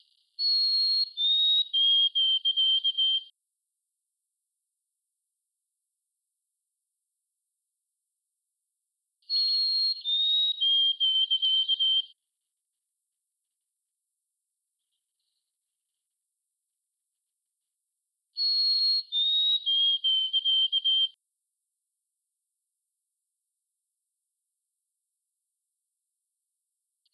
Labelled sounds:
White-throated Sparrow (Zonotrichia albicollis)
- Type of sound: song
- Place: Chetwynd, Canada
- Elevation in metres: 1000
- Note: Song type: Descending. Stroph Type: Doublet. Lat and Long estimated